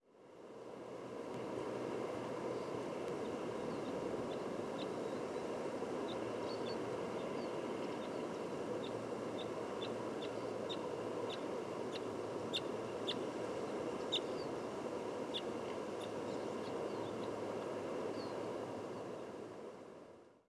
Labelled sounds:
Parrot Crossbill (Loxia pytyopsittacus)
- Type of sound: call, flight call
- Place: Landsort, Nynäshamn Municipality, Stockholms län, Sweden
- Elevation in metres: 10
- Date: 2023-10-03 08:00